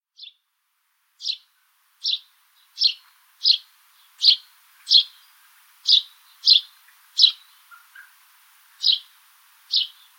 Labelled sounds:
Eurasian Tree Sparrow (Passer montanus)
- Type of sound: song
- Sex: male
- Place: Eriskircher Ried FN, Bodenseekreis, Friedrichshafen, Baden-Württemberg, Germany
- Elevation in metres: 400
- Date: 2017-01-22 13:00